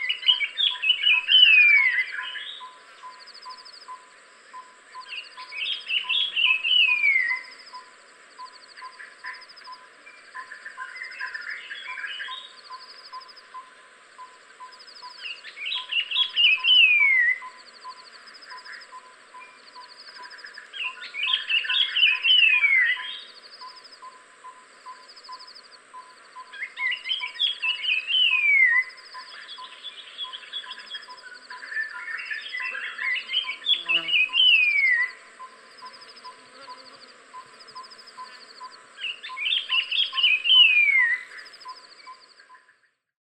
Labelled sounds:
Honeyguide Greenbul (Baeopogon indicator)
- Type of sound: song